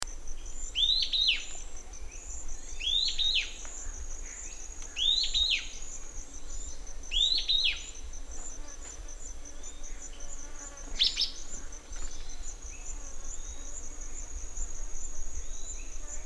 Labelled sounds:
Dot-backed Antbird (Hylophylax punctulatus)
- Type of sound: song
- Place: Porto Velho, Rondônia, Brazil
- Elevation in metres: 110
- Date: 2015-08-10 09:00